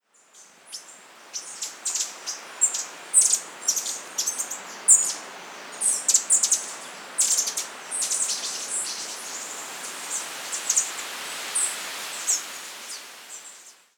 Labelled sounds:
Tawny-crested Tanager (Tachyphonus delatrii)
- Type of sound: call
- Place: El Valle, Antón, Antón, Coclé Province, Panama
- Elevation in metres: 900
- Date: 2020-03-09 13:00